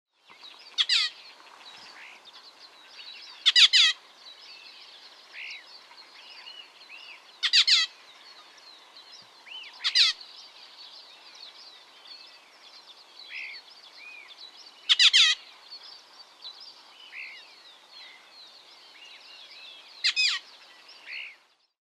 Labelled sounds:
Austral Blackbird (Curaeus curaeus)
- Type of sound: call
- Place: Laguna Sofia, Puerto Natales, XII Región, Chile
- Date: 2018-12-13 06:00